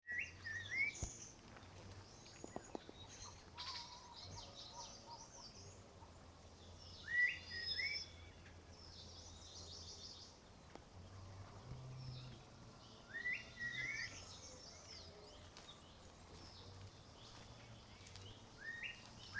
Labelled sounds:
Grey-sided Laughingthrush (Pterorhinus caerulatus)
- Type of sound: alarm call, call, song
- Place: Yuksom, West Sikkim, Sikkim, India
- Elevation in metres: 1600
- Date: 2016-05-12 05:50